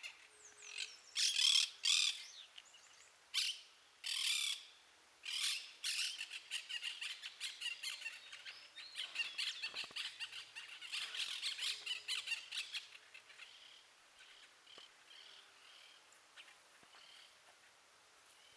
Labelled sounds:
Monk Parakeet (Myiopsitta monachus)
- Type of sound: call